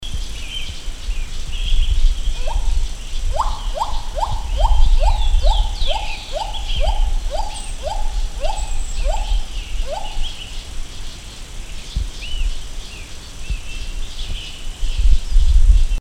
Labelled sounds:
Black-throated Huet-huet (Pteroptochos tarnii)
- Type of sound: song
- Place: San Carlos de Bariloche, Bariloche Department, Río Negro, Argentina
- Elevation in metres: 1500
- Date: 2004-12-24 14:00